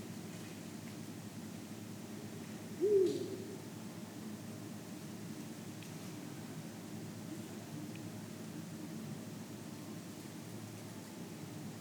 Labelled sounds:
Eurasian Eagle-Owl (Bubo bubo)
- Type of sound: song